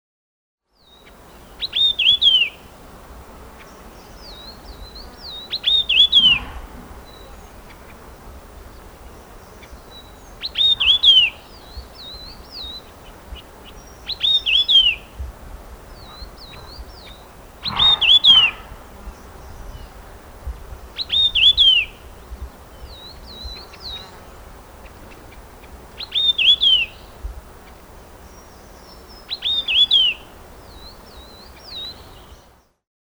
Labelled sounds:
Red-tailed Minla (Minla ignotincta)
- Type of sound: song
- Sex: male
- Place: Pele La, Bhutan
- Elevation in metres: 3100
- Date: 1994-05-03 11:00
- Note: Yak snorting in background